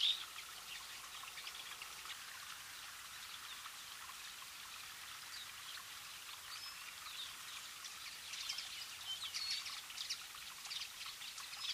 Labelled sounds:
Common Linnet (Linaria cannabina)